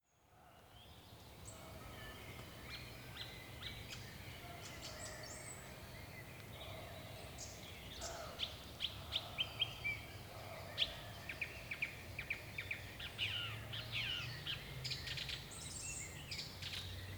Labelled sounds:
Song Thrush (Turdus philomelos)
- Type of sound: flight call, song
- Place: Naturpark Stromberg-Heuchelberg, Baden-Württemberg, Germany
- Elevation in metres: 300
- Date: 2021-05-09 21:11
- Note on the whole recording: Clearing surrounded by mixed forest. Extract of XC660995. Equipment: Sony PCM-D100